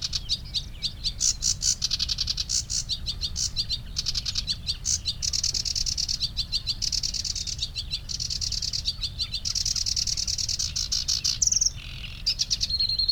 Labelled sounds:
Sedge Warbler (Acrocephalus schoenobaenus)
- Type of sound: song